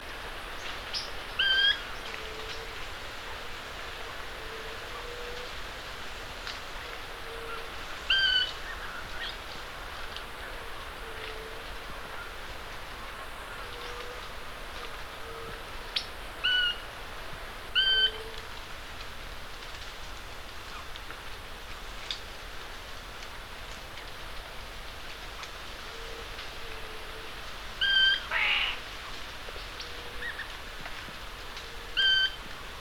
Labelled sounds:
White-lored Spinetail (Synallaxis albilora)
- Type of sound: call
- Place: Pantanal, Pixaim area, Mato Grosso, Brazil
- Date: 2005-07-31 09:00
- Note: ID certainty 100%. (Archiv. tape 379 side A track 4 seq. A)